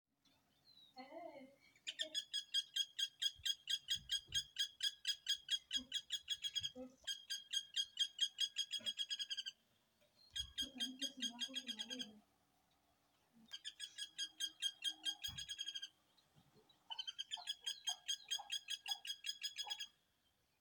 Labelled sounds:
Nubian Woodpecker (Campethera nubica)
- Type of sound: call
- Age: adult
- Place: Mtandika, Kilolo, Iringa Region, Tanzania
- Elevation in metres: 550
- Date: 2021-02-20
- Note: recorded by Kennedy Elly